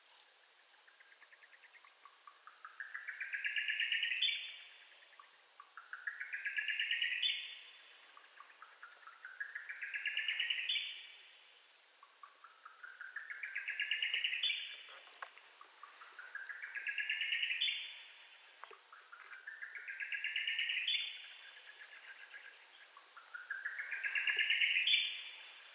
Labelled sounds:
Buff-collared Nightjar (Antrostomus ridgwayi)
- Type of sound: song